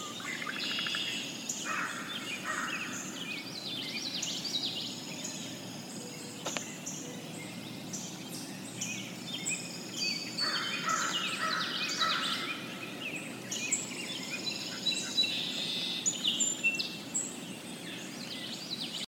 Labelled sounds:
Song Sparrow (Melospiza melodia)
- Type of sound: song